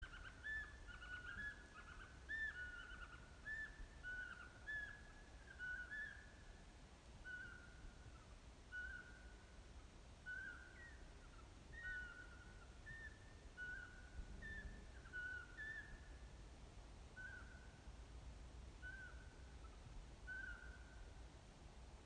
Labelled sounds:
Eurasian Pygmy Owl (Glaucidium passerinum)
- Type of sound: song
- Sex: female, male
- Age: adult
- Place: Uppsala, Uppsala län, Sweden
- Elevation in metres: 40
- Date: 2020-10-16 18:05
- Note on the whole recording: I saw one of the birds